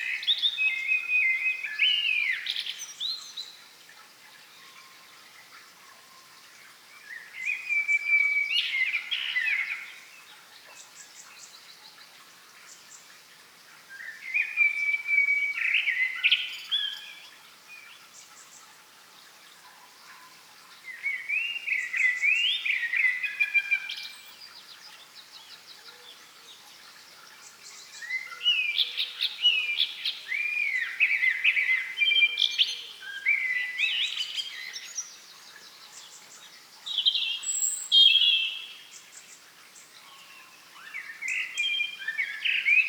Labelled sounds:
Common Blackbird (Turdus merula)
- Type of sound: song